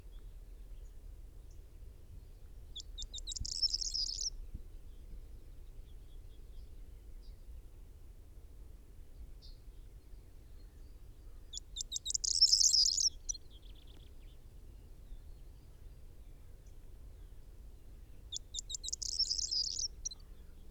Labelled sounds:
Corn Bunting (Emberiza calandra)
- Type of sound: song
- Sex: male
- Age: adult
- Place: Ryedale District (nearHelperthorpe), North Yorkshire, England, United Kingdom
- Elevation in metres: 90
- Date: 2021-04-17 07:41